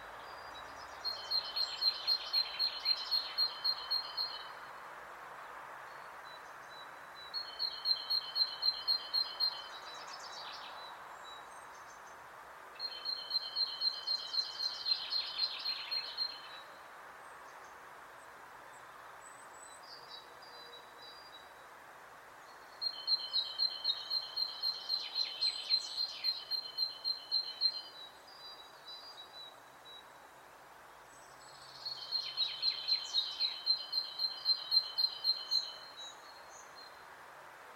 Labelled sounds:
Great Tit (Parus major)